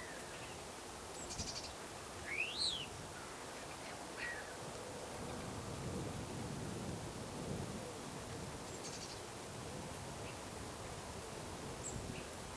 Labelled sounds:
Common Starling (Sturnus vulgaris)